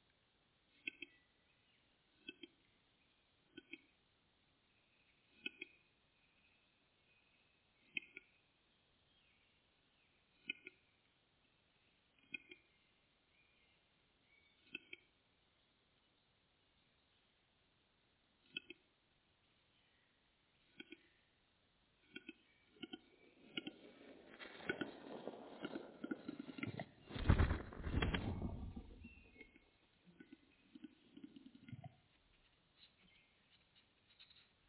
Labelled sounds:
Western Capercaillie (Tetrao urogallus)
- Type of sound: song